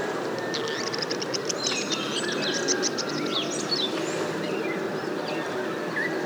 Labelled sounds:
White-fronted Swift (Cypseloides storeri)
- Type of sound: call
- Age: adult
- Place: Salto Santa Paula, Tacámbaro, Michoacán, Mexico
- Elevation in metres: 1700
- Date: 2016-06-12 07:30